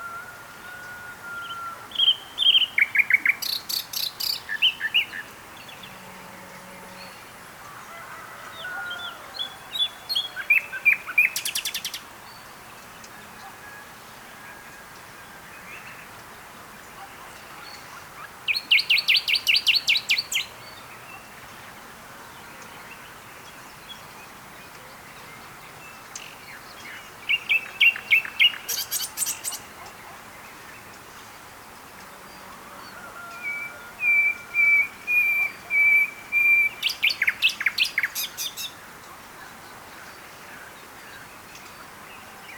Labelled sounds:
Common Nightingale (Luscinia megarhynchos)